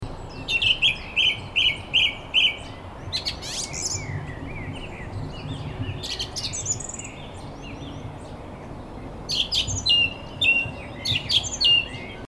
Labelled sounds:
Song Thrush (Turdus philomelos)
- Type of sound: song
- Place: Dąbrówka/Parkowa (near Dąbrówka), Poznański, Wielkopolskie, Poland
- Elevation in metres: 100
- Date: 2021-04-23 19:00
- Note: The recording has not been modified. The bird was sitting in a tree at a height of about 15m. At the top of a tree. Recorded in the evening around 19:00